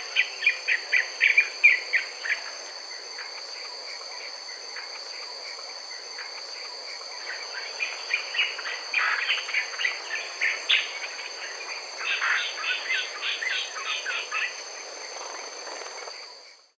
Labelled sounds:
Cabanis's Greenbul (Phyllastrephus cabanisi)